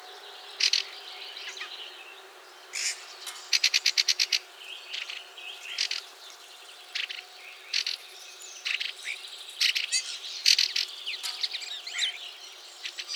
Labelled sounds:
Fieldfare (Turdus pilaris)
- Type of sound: call, song
- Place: Włodawa (near Żłobek), włodawski, lubelskie, Poland
- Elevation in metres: 160
- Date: 2019-03-21 09:00